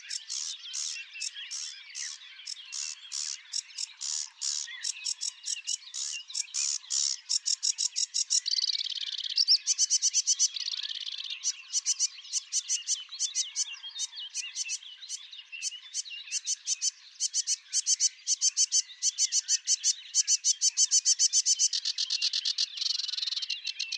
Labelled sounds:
Sedge Warbler (Acrocephalus schoenobaenus)
- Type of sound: song